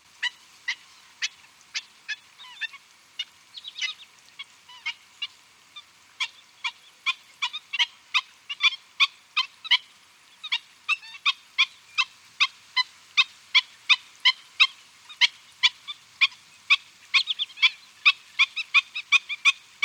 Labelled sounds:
Black-winged Stilt (Himantopus himantopus)
- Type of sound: call